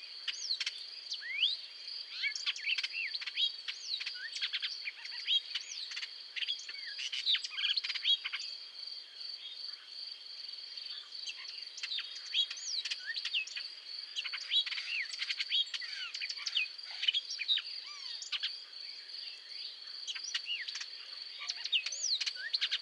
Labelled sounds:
Hooded Oriole (Icterus cucullatus)